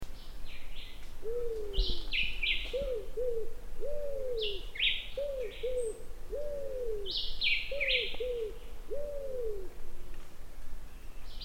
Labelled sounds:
Scaly-naped Pigeon (Patagioenas squamosa)
- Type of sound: song
- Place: Maricao State Forest, Maricao, Puerto Rico
- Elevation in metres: 750
- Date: 2014-03-09 09:55
- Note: One strophe of typical song. Habitat is humid montane forest